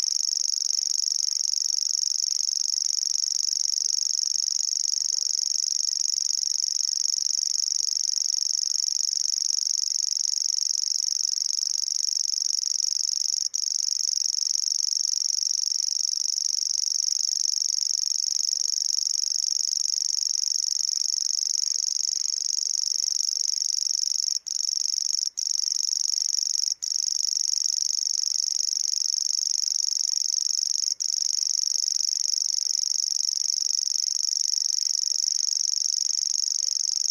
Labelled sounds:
Common Grasshopper Warbler (Locustella naevia)
- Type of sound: song